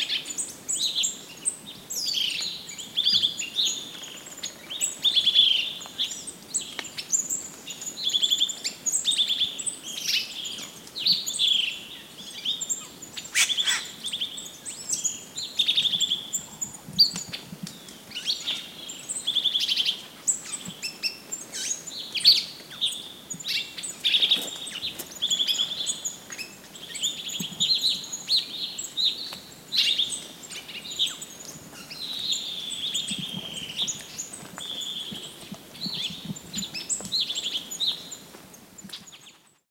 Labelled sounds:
Thick-billed Euphonia (Euphonia laniirostris)